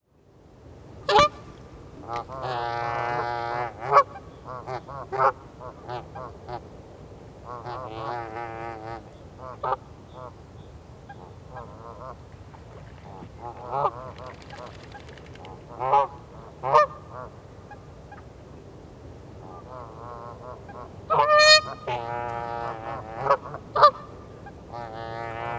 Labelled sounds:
Canada Goose (Branta canadensis)
- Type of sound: call
- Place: Draycote Water, Rugby, Warwickshire, England, United Kingdom
- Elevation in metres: 90
- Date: 2021-03-23 17:33